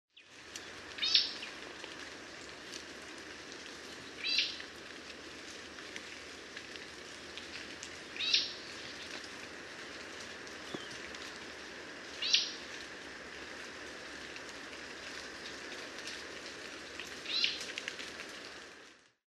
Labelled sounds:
Green-backed Camaroptera (Camaroptera brachyura)
- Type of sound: call
- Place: Magoebaskloof, Tzaneen, Limpopo, South Africa
- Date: 2013-02-05 11:00